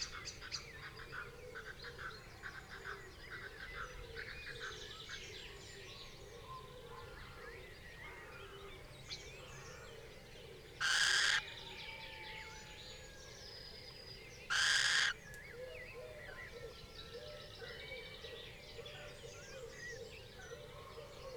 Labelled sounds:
Little Owl (Athene noctua)
- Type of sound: call